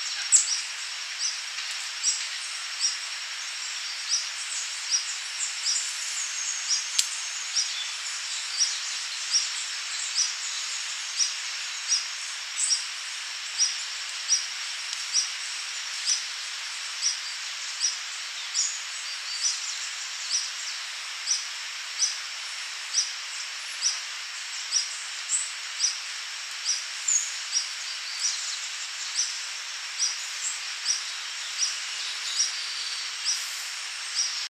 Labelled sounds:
Green Hermit (Phaethornis guy)
- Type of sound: call